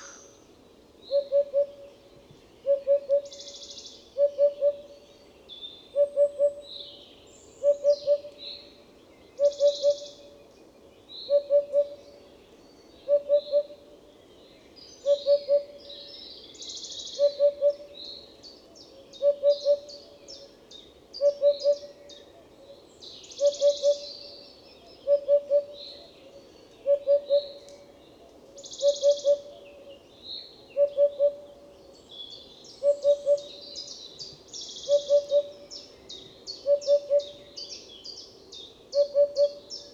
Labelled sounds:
Eurasian Hoopoe (Upupa epops)